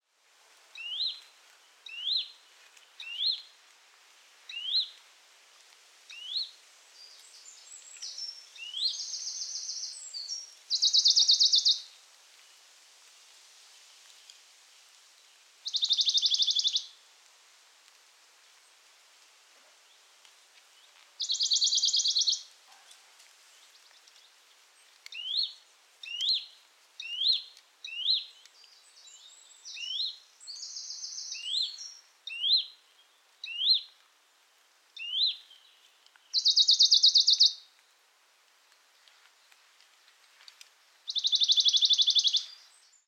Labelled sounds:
Western Bonelli's Warbler (Phylloscopus bonelli)
- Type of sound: call, song
- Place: Parigné-l'Évêque, Sarthe, Pays de la Loire, France
- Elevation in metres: 90
- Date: 2021-04-28 14:30